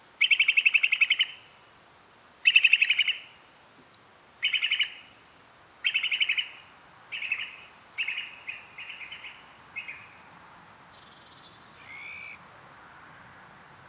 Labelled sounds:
Iberian Green Woodpecker (Picus sharpei)
- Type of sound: call, flight call
- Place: Conceição de Tavira, Tavira, Faro, Portugal
- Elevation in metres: 70
- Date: 2019-10-02 19:02